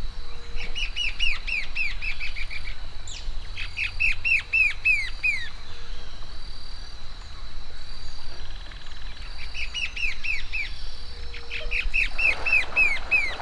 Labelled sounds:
Silvery-flanked Antwren (Myrmotherula luctuosa)